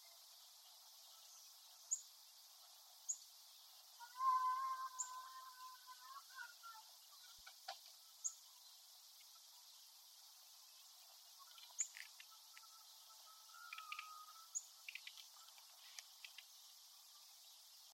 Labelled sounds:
Golden Bush Robin (Tarsiger chrysaeus)
- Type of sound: call
- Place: Labrang, North Sikkim, Sikkim, India
- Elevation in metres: 1900
- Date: 2016-02-10 12:21
- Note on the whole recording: Wind rumble removed with Spectralayers